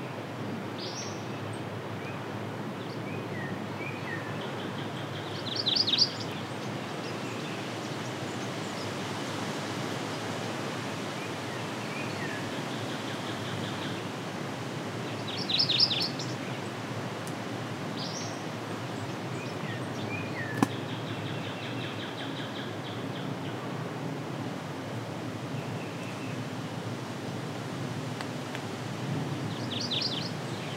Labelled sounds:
Chestnut-sided Warbler (Setophaga pensylvanica)
- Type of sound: song
- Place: Overland Park Arboretum & Botanical Gardens, Johnson County, Kansas, United States
- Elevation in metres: 300
- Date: 2017-05-15 10:58
- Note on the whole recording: Accelerating song from bird a few meters off trail in mid-stature woods in shallow wooded ravine